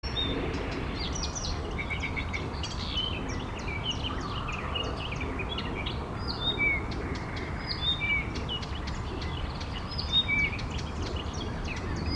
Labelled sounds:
Blyth's Reed Warbler (Acrocephalus dumetorum)
- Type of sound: song
- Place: Cheboksary, gorod Cheboksary, Республика Чувашская - Чувашия, Russian Federation
- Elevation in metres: 190
- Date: 2018-06-01 07:00